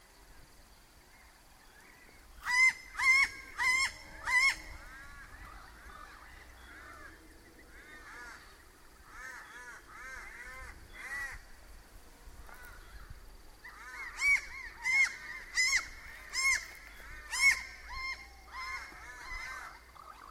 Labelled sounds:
Cuban Crow (Corvus nasicus)
- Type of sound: call
- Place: 3km south of Najasa, Camaguey, Cuba
- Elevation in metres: 123
- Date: 2010-12-08 06:20